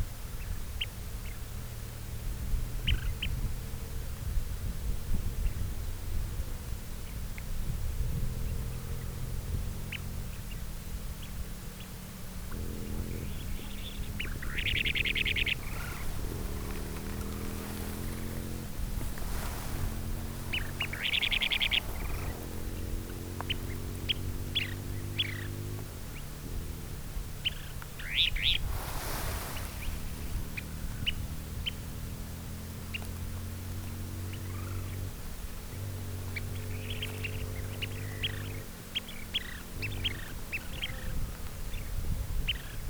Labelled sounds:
Kentish Plover (Charadrius alexandrinus)